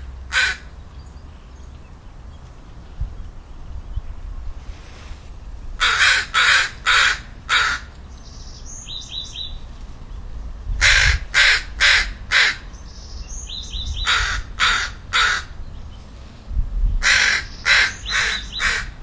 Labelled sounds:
American Crow (Corvus brachyrhynchos)
- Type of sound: call